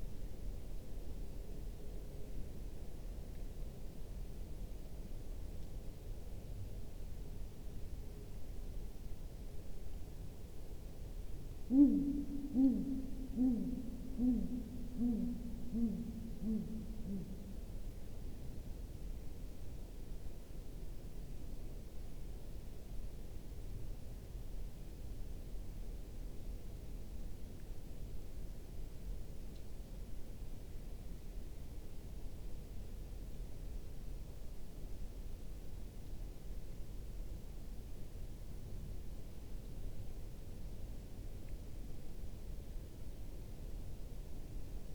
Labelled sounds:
Great Grey Owl (Strix nebulosa)
- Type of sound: song